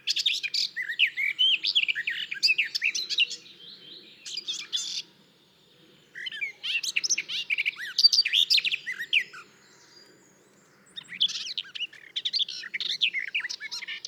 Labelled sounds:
Garden Warbler (Sylvia borin)
- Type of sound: song